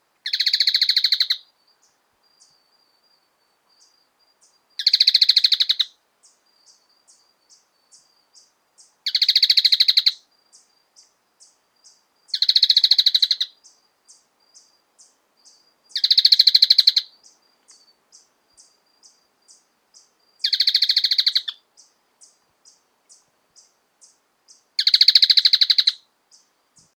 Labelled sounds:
Silvery-fronted Tapaculo (Scytalopus argentifrons)
- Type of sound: call?